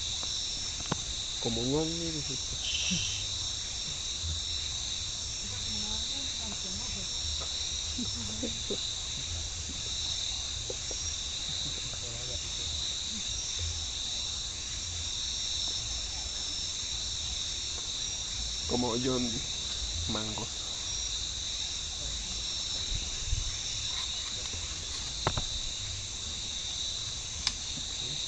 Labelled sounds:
Spectacled Owl (Pulsatrix perspicillata)
- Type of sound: song